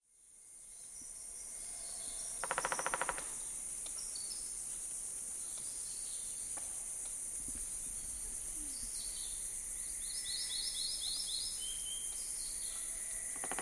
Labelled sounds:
Velasquez's Woodpecker (Melanerpes santacruzi)
- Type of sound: call, drumming
- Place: Tikal, Peten, Guatemala
- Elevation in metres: 300
- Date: 2018-07-31 09:30
- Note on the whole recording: Drumming from dead tree in Mundo Perdido and finally calling once